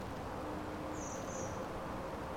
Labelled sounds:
Common Blackbird (Turdus merula)
- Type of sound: nocturnal flight call
- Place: Great Britain (near London), Greater London, England, United Kingdom
- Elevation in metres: 70
- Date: 2020-11-05 23:50